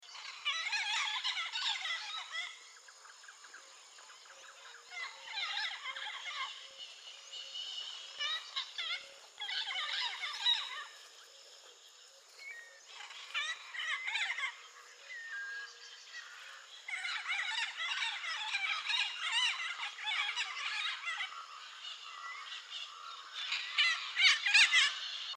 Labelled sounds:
Chestnut-fronted Macaw (Ara severus)
- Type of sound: call
- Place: Laney Rickman Nature Reserve, Beni Department, Bolivia
- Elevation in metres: 150
- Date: 2021-11-09 07:02